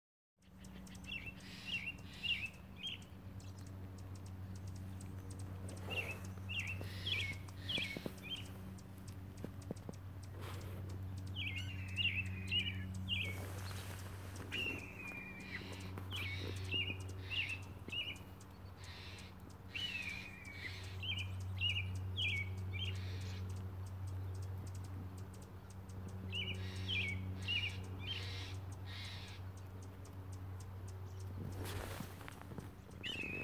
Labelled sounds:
Steller's Jay (Cyanocitta stelleri)
- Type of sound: call
- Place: Christmas Hill, Victoria, Vancouver Island, British Columbia, Canada
- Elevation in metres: 90
- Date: 2018-04-08 09:30
- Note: Being mobbed by Anna's Hummingbird and giving Red-tailed Hawk mimic call